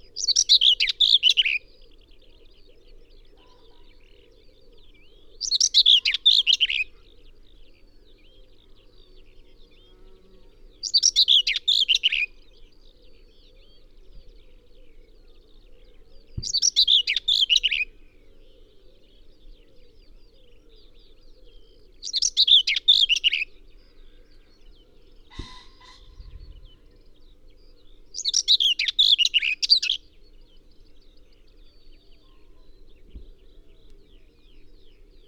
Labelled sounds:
Common Whitethroat (Curruca communis)
- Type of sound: song